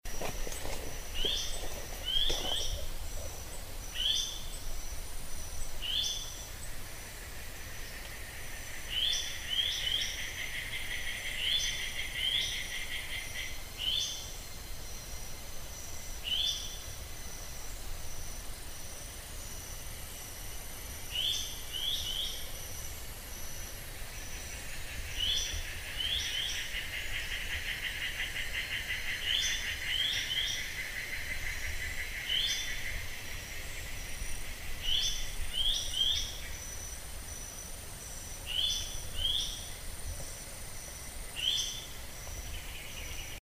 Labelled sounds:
Buff-vented Bulbul (Iole crypta)
- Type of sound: call
- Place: Khao Pra - Bang Khram Wildlife Sanctuary, Tambon Khlong Thom Nuea, Amphoe Khlong Thom, Chang Wat Krabi, Thailand
- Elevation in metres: 50
- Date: 2013-08-09 17:30